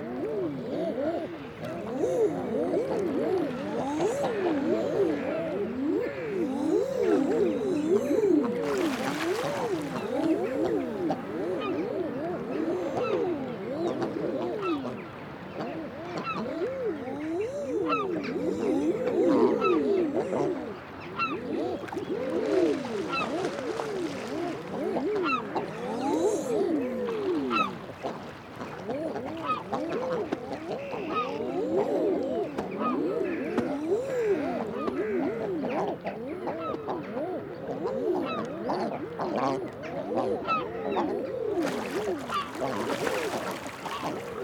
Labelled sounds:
Common Eider (Somateria mollissima)
- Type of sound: call